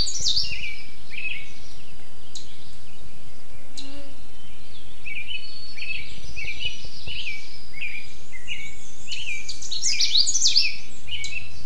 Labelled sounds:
Canada Warbler (Cardellina canadensis)